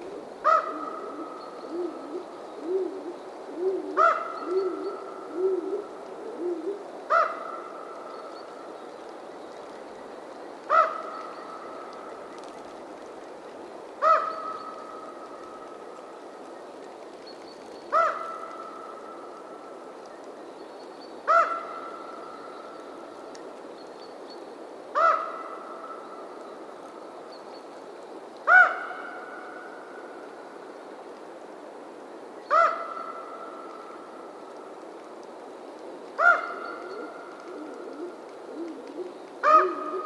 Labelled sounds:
Northern Raven (Corvus corax)